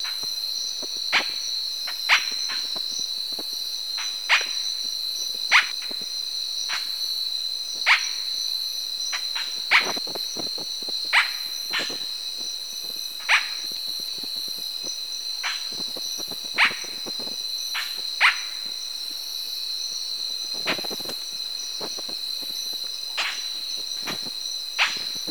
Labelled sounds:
Barred Owlet-nightjar (Aegotheles bennettii)
- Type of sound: song
- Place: Waam, Wasur NP, Indonesia
- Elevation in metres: 11
- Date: 2019-08-27 02:17